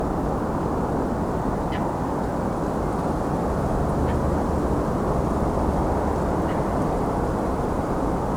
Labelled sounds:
Eurasian Coot (Fulica atra)
- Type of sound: nocturnal flight call
- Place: Cimetière du Père Lachaise, France
- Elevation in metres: 90
- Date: 2020-02-20 02:25
- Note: Thanks for helped me to ID this bird